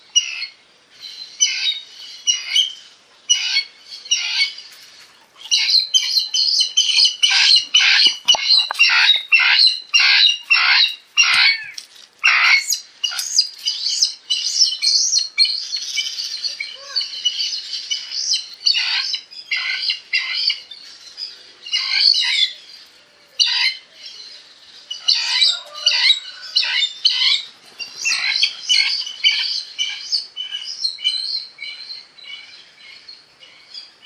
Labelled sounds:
Chestnut-eared Aracari (Pteroglossus castanotis)
- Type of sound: call, song
- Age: adult
- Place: Reserva do Setor Sítio de Recreio Caraíbas-Goiânia, Goiás, Brazil
- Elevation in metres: 750
- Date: 2022-01-28 18:21
- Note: Comportamento interessante. Havia um grupo de uns 4 araçaris que ficavam voando de árvore em árvore e vocalizando intensamente. Cada vez que chegava em uma nova árvore ele vocalizava e os outros iam para o local. Quando os outros chegavam ele saía e ia para outra árvore. Nesse interim os outros que chegaram ficavam vocalizando e o que saiu saia vocalizando e pousava e começava tudo de novo. Esse comportamento ficou sendo repetido por aproximadamente uns 30 minutos. Acredito que seja alguma coisa relacionada com o território